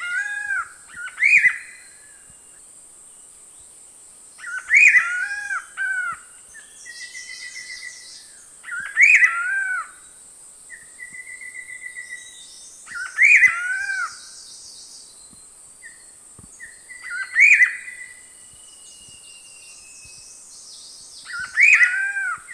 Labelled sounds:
Silver-eared Laughingthrush (Trochalopteron melanostigma)